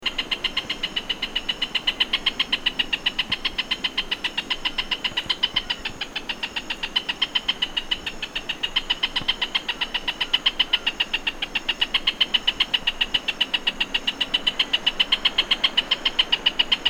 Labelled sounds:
Pinto's Spinetail (Synallaxis infuscata)
- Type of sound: alarme
- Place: Mata do Pau Ferro, Areia-PB, Paraíba, Brazil
- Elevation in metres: 555
- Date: 2014-12-20 07:45
- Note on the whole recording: remarks:Após playback BRITO,811; perch-height:1.5m; distance to observer:4-5m; habitat:Mata Atlântica; recorder:Sony PCM-M10; microphone:Sennheiser ME-066; volume setting:??; weather:Ensolarado